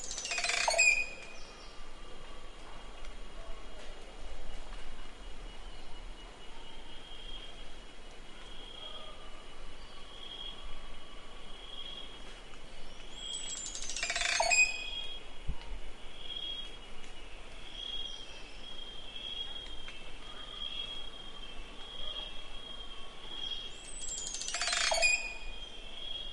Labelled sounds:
Olive Oropendola (Psarocolius bifasciatus)
- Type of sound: song